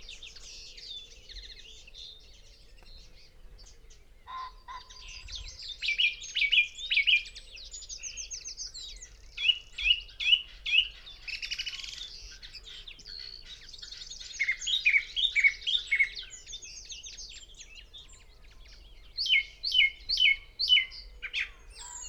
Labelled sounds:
Song Thrush (Turdus philomelos)
- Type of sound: song